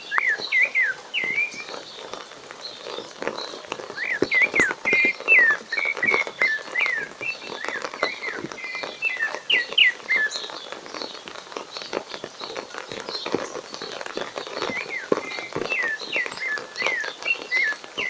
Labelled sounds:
Rufous-bellied Thrush (Turdus rufiventris)
- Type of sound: song